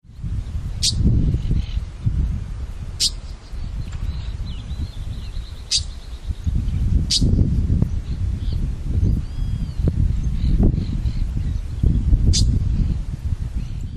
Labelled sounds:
White-banded Mockingbird (Mimus triurus)
- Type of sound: call
- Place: Banhado do Taim region, Rio Grande, Rio Grande do Sul, Brazil
- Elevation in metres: 6
- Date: 2011-06-18 17:45
- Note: After playback; in bushes near marsh